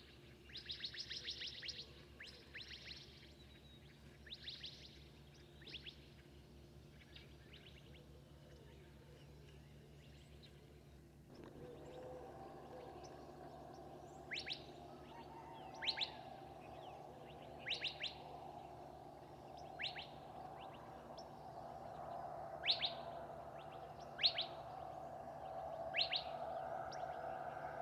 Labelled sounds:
Curve-billed Thrasher (Toxostoma curvirostre)
- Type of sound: call